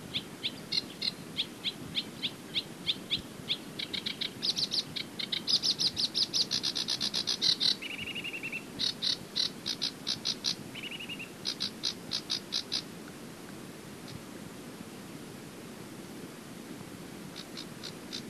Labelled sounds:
Sedge Warbler (Acrocephalus schoenobaenus)
- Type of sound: song